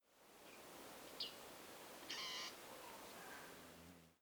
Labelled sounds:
Bearded Reedling (Panurus biarmicus)
- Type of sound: call
- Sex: female, male
- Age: adult
- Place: Gmina Milicz, milicki, Dolnośląskie, Poland
- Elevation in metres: 100
- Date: 2020-10-24 12:38